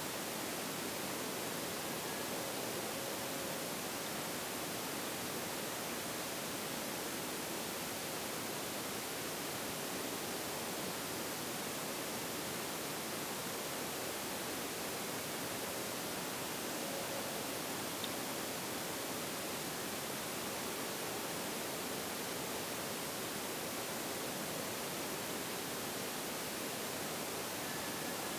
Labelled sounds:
Ural Owl (Strix uralensis)
- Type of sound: duet